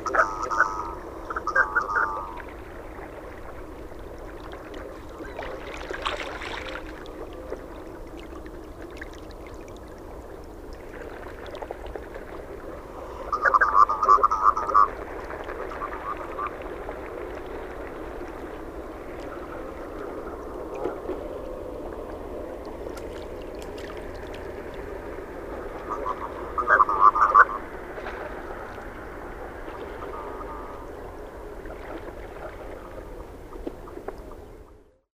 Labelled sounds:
Common Merganser (Mergus merganser)